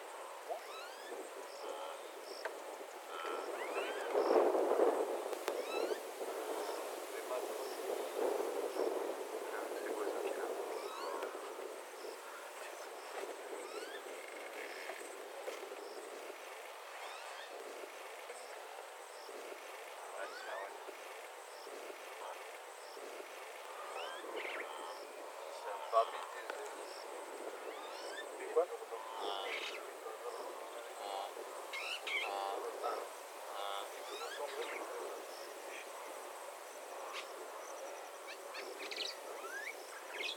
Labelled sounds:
Rüppell's Starling (Lamprotornis purpuroptera)
- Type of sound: call
- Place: Bariadi, Shinyanga Region, Tanzania
- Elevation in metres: 1600
- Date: 2018-06-11 11:30
- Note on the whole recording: This species was noted in the area at the time of recording